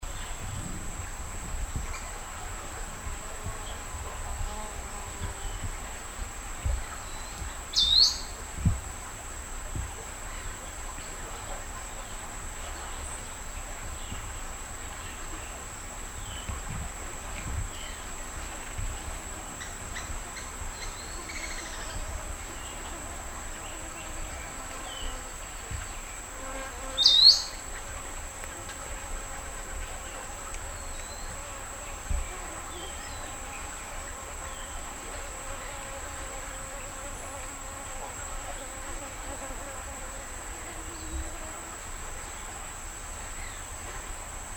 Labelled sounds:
Forest Elaenia (Myiopagis gaimardii)
- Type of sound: call, song
- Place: La Macarena, Meta, Colombia
- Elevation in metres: 280
- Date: 2013-10-02 07:30